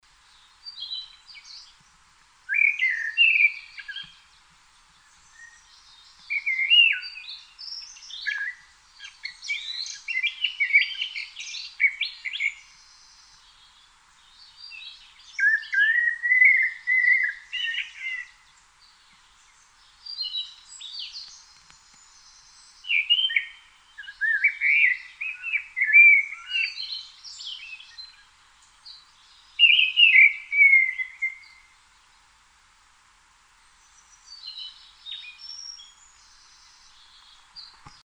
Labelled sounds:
White-throated Rock Thrush (Monticola gularis)
- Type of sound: imitation, song, mimicry/imitation
- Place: Wuling Shan Nature Reserve, Hebei Province, China
- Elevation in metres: 1700
- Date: 2019-07-07 07:00